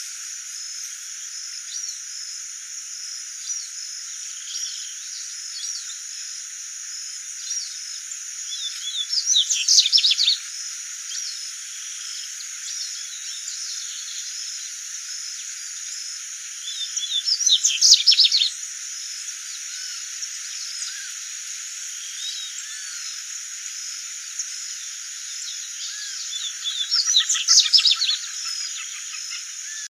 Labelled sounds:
Double-collared Seedeater (Sporophila caerulescens)
- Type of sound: song